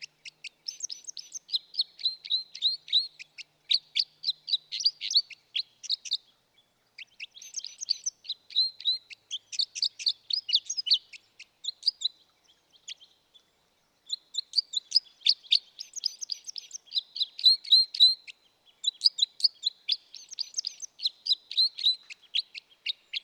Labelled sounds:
Red Crossbill (Loxia curvirostra)
- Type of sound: song